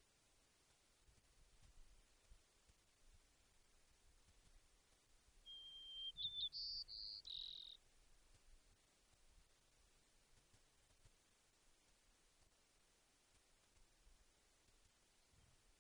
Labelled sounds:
White-crowned Sparrow (Zonotrichia leucophrys)
- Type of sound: song